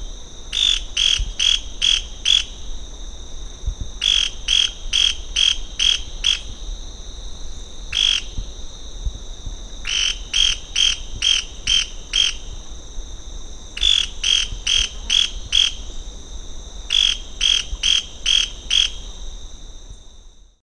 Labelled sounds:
Scale-crested Pygmy Tyrant (Lophotriccus pileatus)
- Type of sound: call